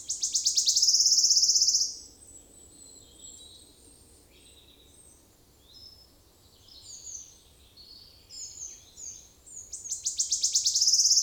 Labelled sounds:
Wood Warbler (Phylloscopus sibilatrix)
- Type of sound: song